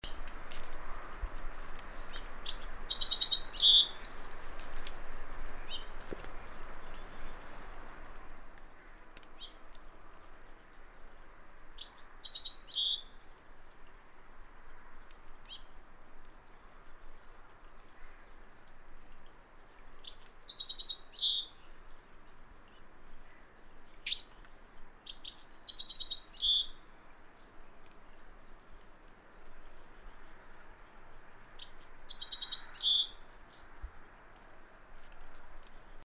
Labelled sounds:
Bewick's Wren (Thryomanes bewickii)